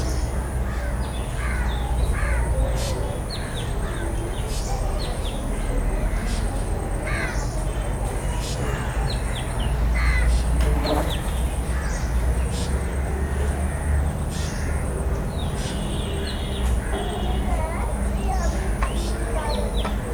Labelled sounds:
Jerdon's Leafbird (Chloropsis jerdoni)